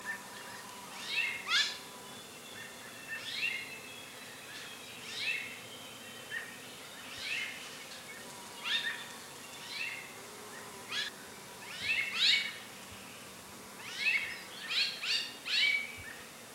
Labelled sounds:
White-throated Thrush (Turdus assimilis)
- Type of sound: call
- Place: Cerro de San Juan, Nayarit 1000 -, Mexico
- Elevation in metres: 1500
- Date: 2002-03-30 06:30